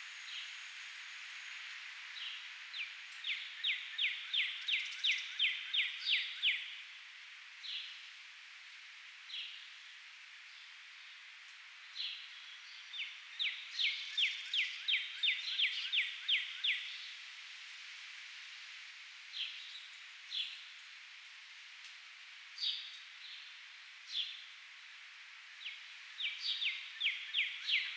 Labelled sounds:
Northern Cardinal (Cardinalis cardinalis)